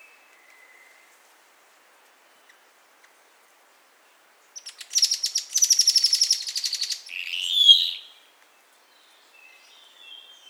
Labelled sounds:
Yellowhead (Mohoua ochrocephala)